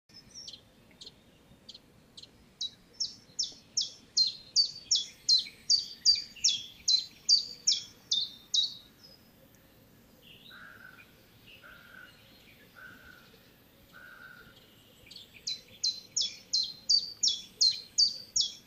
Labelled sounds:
Common Chiffchaff (Phylloscopus collybita)
- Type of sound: song
- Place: Brandenburg (near Storkow (Mark)), Brandenburg, Germany
- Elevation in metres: 40
- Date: 2017-07-05 05:16